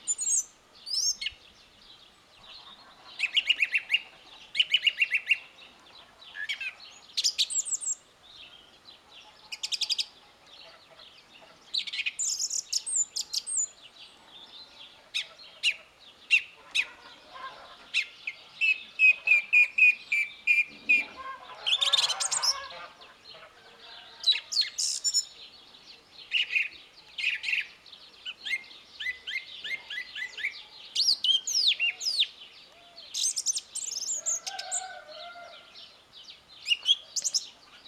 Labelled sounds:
Song Thrush (Turdus philomelos)
- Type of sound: song